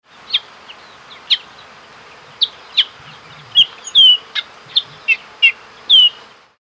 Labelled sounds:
Greyish Baywing (Agelaioides badius)
- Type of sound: song
- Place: Santibañez, Cochabamba, Bolivia
- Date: 2000-09-24